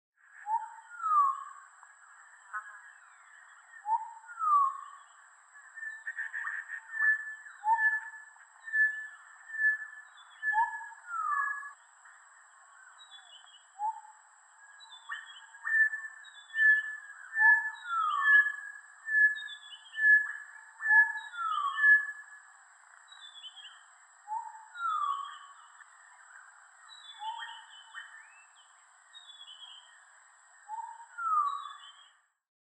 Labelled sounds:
Black-fronted Bushshrike (Chlorophoneus nigrifrons)
- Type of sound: song
- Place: Mavunda forest north of Nyundu, North-western province, Zambia
- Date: 2019-09-24 07:30